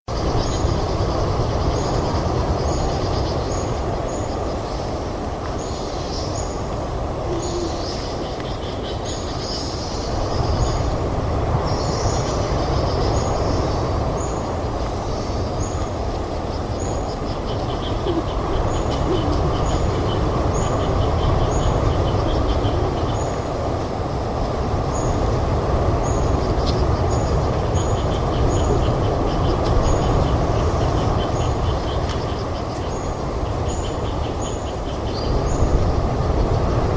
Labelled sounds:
Cardinal Myzomela (Myzomela cardinalis)
- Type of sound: call
- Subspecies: pulcherrima
- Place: Kirakira Sea Port (near Nakumwe), Makira-Ulawa, Solomon Islands
- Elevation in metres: 10
- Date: 2015-05-15 10:00
- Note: Clearly multiple species in this complex